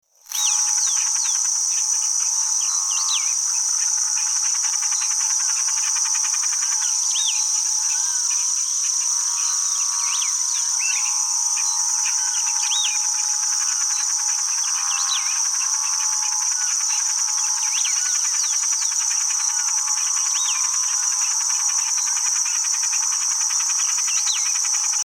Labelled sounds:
South American Snipe (Gallinago paraguaiae)
- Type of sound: call
- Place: São José dos Campos, São Paulo, Brazil
- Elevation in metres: 550
- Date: 2011-12-21 06:30